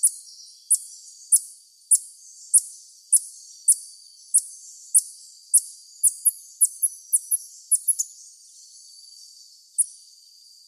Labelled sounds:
Dusky Bush Tanager (Chlorospingus semifuscus)
- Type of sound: song